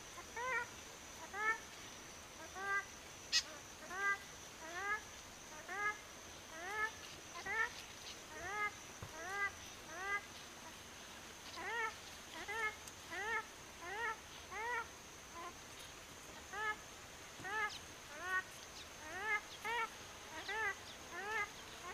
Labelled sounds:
Western Swamphen (Porphyrio porphyrio)
- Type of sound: call